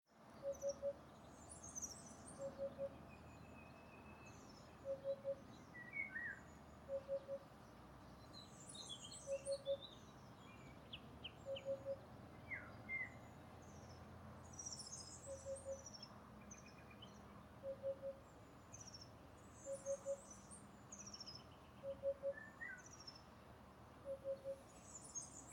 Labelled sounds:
Eurasian Hoopoe (Upupa epops)
- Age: adult
- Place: Cuenca de Pamplona (near Pamplona), Navarra, Navarra, Spain
- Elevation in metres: 400
- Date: 2018-05-17 10:00
- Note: Grabación realizada a baja calidad con un teléfono movil. Se escucha en un primer plano una Abubilla, en segundo plano una Oropéndola y de fondo otras especies